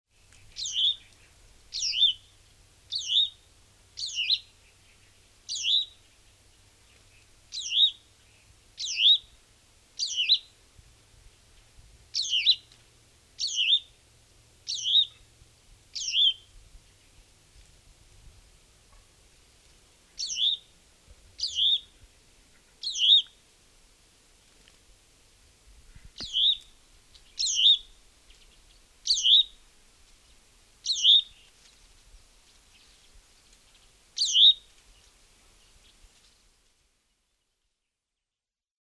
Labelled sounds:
Hutton's Vireo (Vireo huttoni)
- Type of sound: song
- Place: Montosa Canyon, Santa Cruz County, Arizona, United States
- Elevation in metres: 1400
- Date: 2016-02-28 10:30